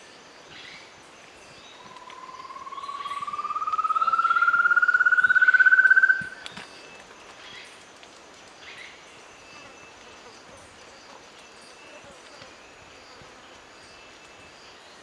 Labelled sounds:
Rufous-tailed Antthrush (Chamaeza ruficauda)
- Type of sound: song